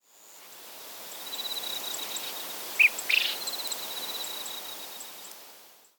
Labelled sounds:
Japanese Quail (Coturnix japonica)
- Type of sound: song
- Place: 大宁水库及其东部永定河废弃河道, Beijing, China
- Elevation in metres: 60
- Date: 2022-08-27 13:12
- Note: one of several calls from the great plain of the FDA